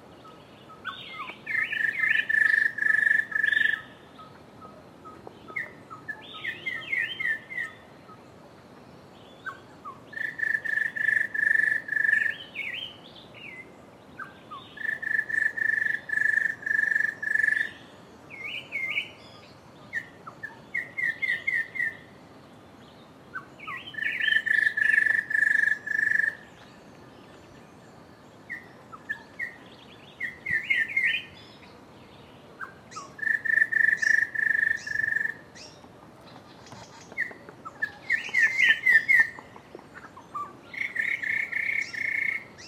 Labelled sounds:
Chorister Robin-Chat (Cossypha dichroa)